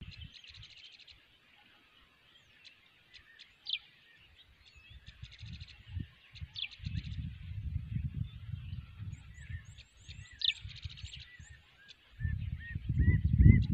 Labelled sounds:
Red-cheeked Cordon-bleu (Uraeginthus bengalus)
- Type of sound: alarm call
- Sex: female
- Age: adult
- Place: Mandegee farm, oloitoktok, Kenya
- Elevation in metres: 1500
- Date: 2020-02-03 9:38
- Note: a kenya sparrow is heard in the recording